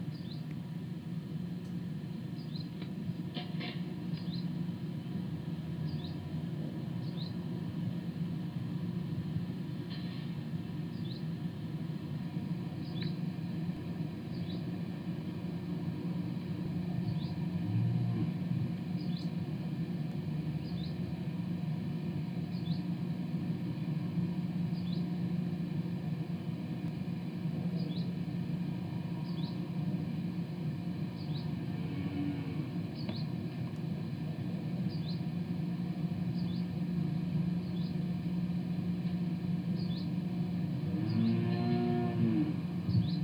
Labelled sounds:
Hume's Leaf Warbler (Phylloscopus humei)
- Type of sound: call
- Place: Beauvoir, Manche, Normandie, France
- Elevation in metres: 10
- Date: 2007-01-24 17:00
- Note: Hivernant sur la ferme du manoir, crie activement le soir, dort dans un petit camélia contre la maison ou dans les cyprés en face